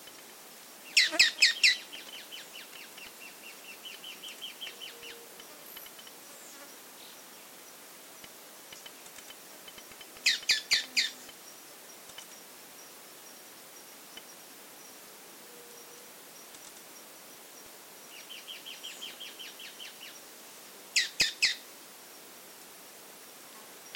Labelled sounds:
Pearly-vented Tody-Tyrant (Hemitriccus margaritaceiventer)
- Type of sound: call
- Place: Cruzeiro do Oeste, Cruzeiro do Oeste, Paraná, Brazil
- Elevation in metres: 460
- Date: 2020-05-17 08:00